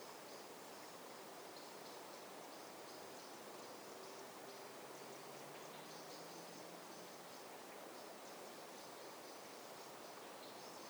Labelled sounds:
Common Blackbird (Turdus merula)